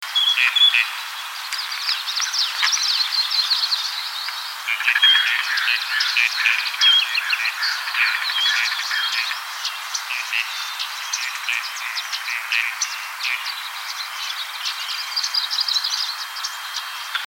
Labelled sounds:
Gadwall (Mareca strepera)
- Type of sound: call
- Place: Whitaker Ponds Nature Park, Portland, Multnomah County, Oregon, United States
- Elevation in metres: 0
- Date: 2019-04-21 15:31